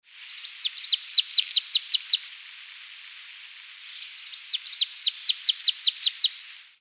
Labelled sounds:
Chaco Sparrow (Rhynchospiza strigiceps)
- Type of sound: song
- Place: La Cumbre, El Pungo, Cordoba, Argentina